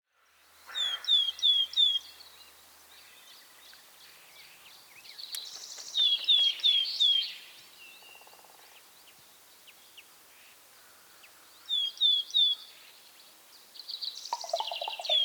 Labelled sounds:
Caspian Tit (Poecile hyrcanus)
- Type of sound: song
- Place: Didgah, Golestan Province, Iran
- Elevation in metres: 2200
- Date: 2022-04-27 07:40